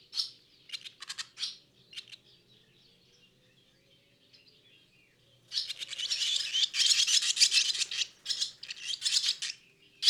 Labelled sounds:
Barn Swallow (Hirundo rustica)